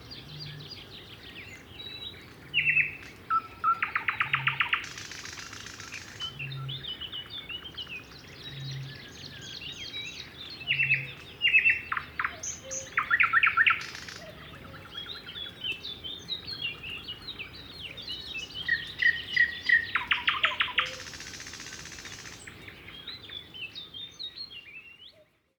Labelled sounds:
Thrush Nightingale (Luscinia luscinia)
- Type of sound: song